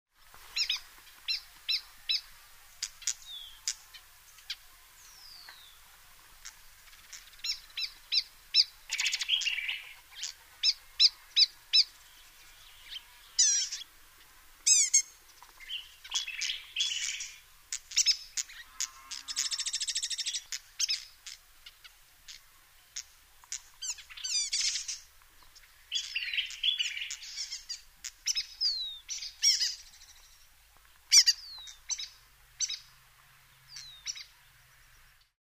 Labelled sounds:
Rock-loving Cisticola (Cisticola emini)
- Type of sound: song
- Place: Tongo Hills, Upper East, Ghana
- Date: 2022-03-15 08:00